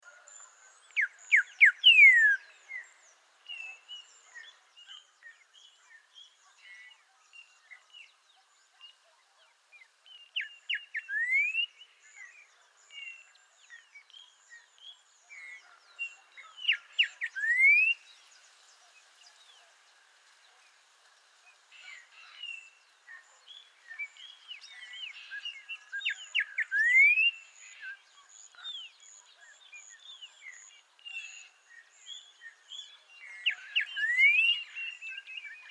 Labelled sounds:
Blue-grey Saltator (Saltator coerulescens)
- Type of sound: song
- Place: Lomas de Arena, Santa Cruz, Bolivia
- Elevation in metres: 400
- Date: 2021-11-26 05:37